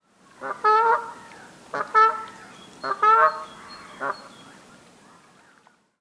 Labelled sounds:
Canada Goose (Branta canadensis)
- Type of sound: call
- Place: Kallvik, Helsinki, Uusimaa, Finland
- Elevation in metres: 0
- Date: 2022-03-29 10:55